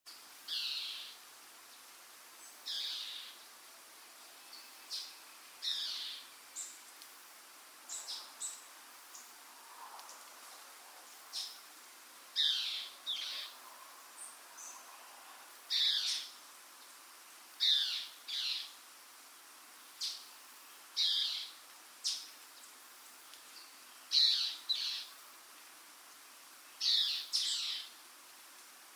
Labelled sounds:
Bertoni's Antbird (Drymophila rubricollis)
- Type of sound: alarm call
- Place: Doutor Pedrinho, Santa Catarina, Brazil
- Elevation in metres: 500
- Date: 2016-02-29 09:24